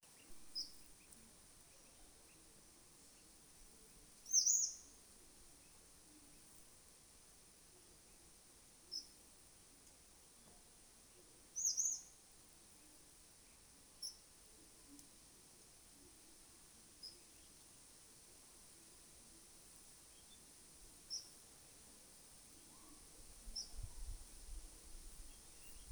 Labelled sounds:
Grey-chinned Minivet (Pericrocotus solaris)
- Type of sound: call
- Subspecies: griseogularis
- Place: Fuzhou, Fujian, China
- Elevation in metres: 120
- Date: 2023-01-19 13:53